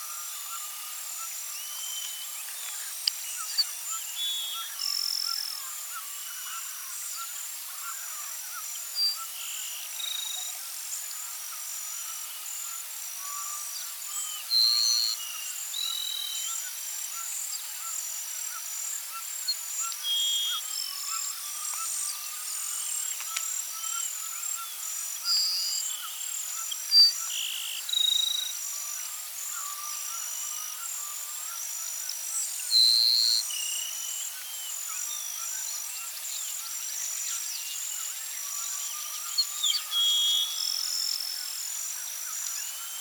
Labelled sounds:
Grassland Sparrow (Ammodramus humeralis)
- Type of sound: song